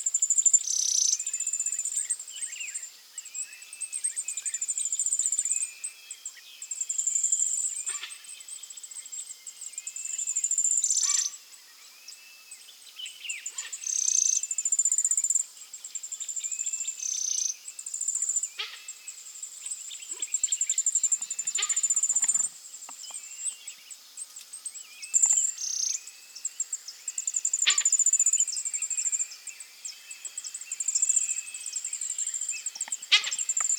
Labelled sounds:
Red-throated Twinspot (Hypargos niveoguttatus)